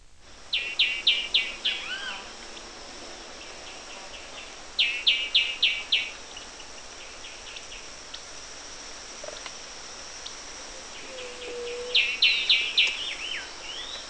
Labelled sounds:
Mangrove Vireo (Vireo pallens)
- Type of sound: song
- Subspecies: salvini
- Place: Uxmal Ruins, Yucatan, Yucatan, Mexico
- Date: 1998-11-28 07:00
- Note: ID certainty 100%. (Archiv. tape 71 side A track 39 seq. A)